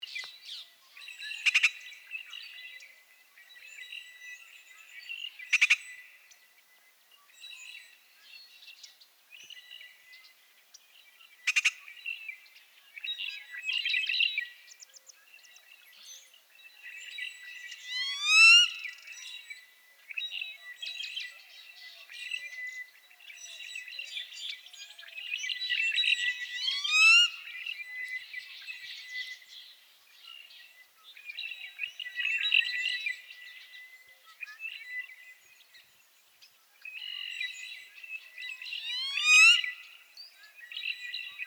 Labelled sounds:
Great-tailed Grackle (Quiscalus mexicanus)
- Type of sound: song
- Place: Cibola National Wildlife Refuge (near Cibola), La Paz County, Arizona, United States
- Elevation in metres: 70
- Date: 2020-05-24 05:30